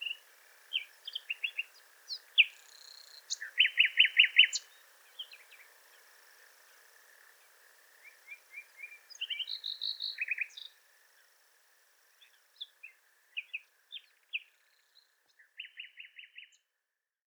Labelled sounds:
Common Nightingale (Luscinia megarhynchos)
- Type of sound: song